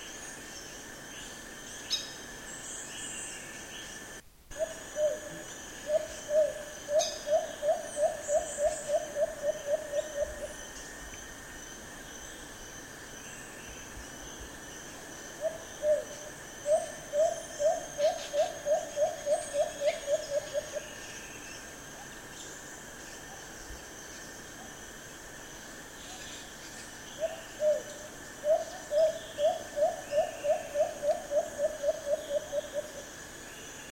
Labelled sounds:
White-eared Brown Dove (Phapitreron leucotis)
- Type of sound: song